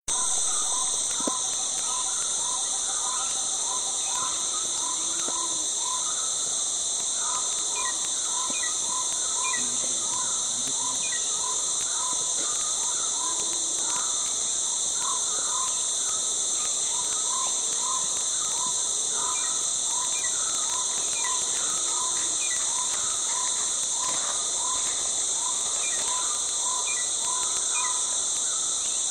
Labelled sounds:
Chestnut-backed Owlet (Glaucidium castanotum)
- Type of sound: call, vehicles
- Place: Sinharaja Forest Reserve, Sri Lanka
- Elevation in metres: 650
- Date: 2017-03-22 07:30
- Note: The longer calls